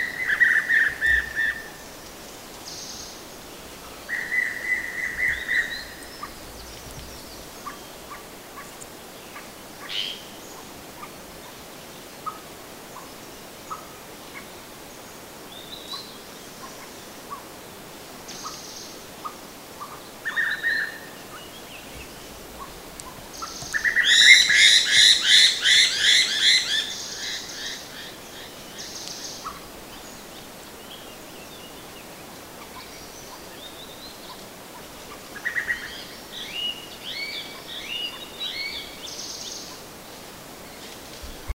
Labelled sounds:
Striated Laughingthrush (Grammatoptila striata)
- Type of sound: call